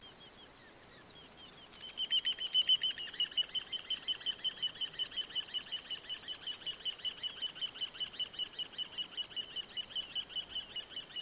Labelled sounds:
Little Ringed Plover (Charadrius dubius)
- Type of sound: call
- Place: Baatsagaan, Bayankhongor, Mongolia
- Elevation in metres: 1300
- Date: 2017-05-26 09:00